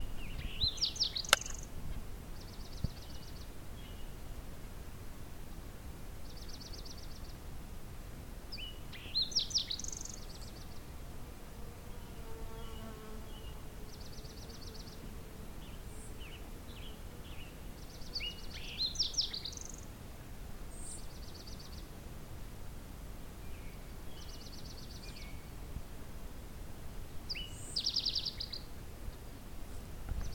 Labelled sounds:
Green-tailed Towhee (Pipilo chlorurus)
- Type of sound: song
- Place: Mill Creek, Tehema County, California, United States
- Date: 2010-07-01 08:21